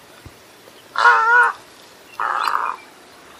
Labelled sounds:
Great Egret (Ardea alba)
- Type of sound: flight call
- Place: Santa Rita do Novo Destino, Goiás, Chácara Jayrson, Brazil
- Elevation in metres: 500
- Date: 2021-09-09 6:54